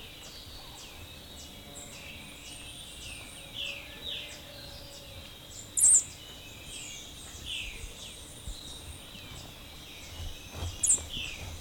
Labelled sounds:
Beryl-spangled Tanager (Tangara nigroviridis)